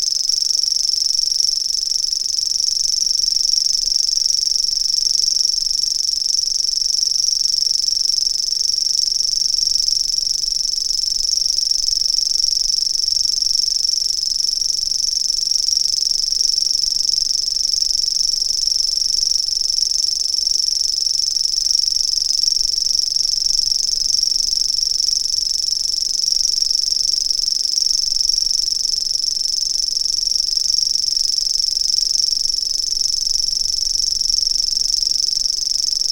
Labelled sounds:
Common Grasshopper Warbler (Locustella naevia)
- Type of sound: song